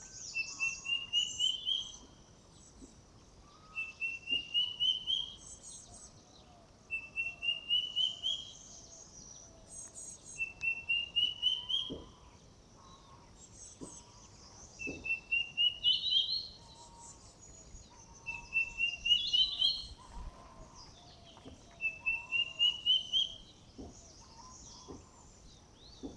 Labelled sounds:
Fork-tailed Drongo-Cuckoo (Surniculus dicruroides)
- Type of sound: call